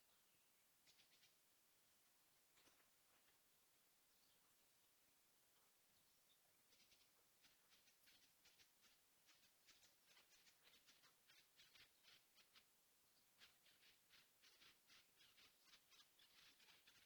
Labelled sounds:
Eurasian Reed Warbler (Acrocephalus scirpaceus)
- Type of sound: song